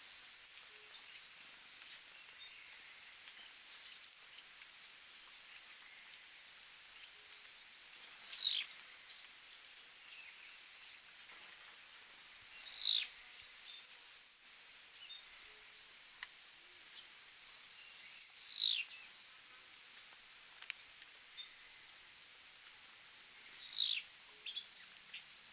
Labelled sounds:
Long-tailed Bush Warbler (Locustella caudata)
- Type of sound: call